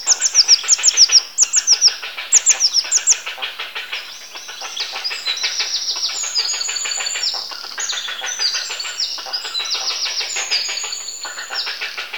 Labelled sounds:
Grey Heron (Ardea cinerea)